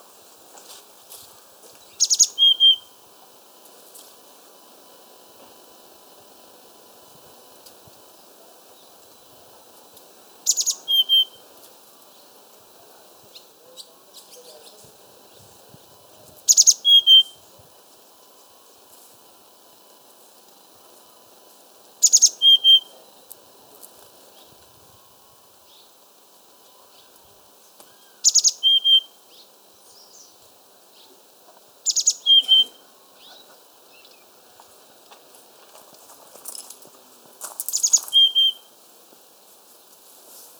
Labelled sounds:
Green-backed Tit (Parus monticolus)
- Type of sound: song
- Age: adult
- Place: Jungle Lore Birding Lodge, Pangot, Uttarakhand, India
- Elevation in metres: 2000
- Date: 2023-02-14 12:40
- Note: One in gardens of Jungle Lore Lodge, Pangot